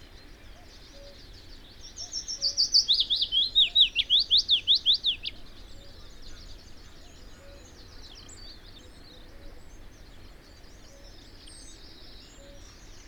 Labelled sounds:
Willow Warbler (Phylloscopus trochilus)
- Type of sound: song